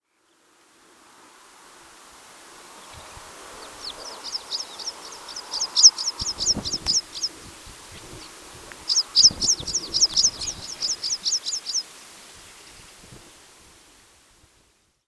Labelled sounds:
Water Pipit (Anthus spinoletta)
- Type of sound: song
- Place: Malga San Giorgio, Lessinia, Verona, Veneto, Italy
- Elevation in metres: 1500
- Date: 2013-05-12 06:30